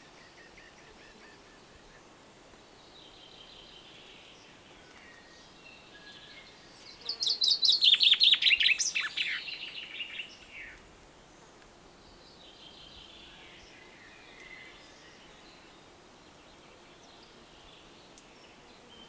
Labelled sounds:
Common Chaffinch (Fringilla coelebs)
- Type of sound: song